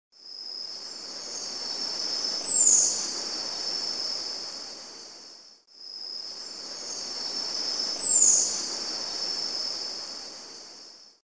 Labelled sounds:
Rufous-brown Solitaire (Cichlopsis leucogenys)
- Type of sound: call
- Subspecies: chubbi
- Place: Esmeraldas: Río Negro Chico, S of Alto Tambo, Ecuador
- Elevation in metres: 1150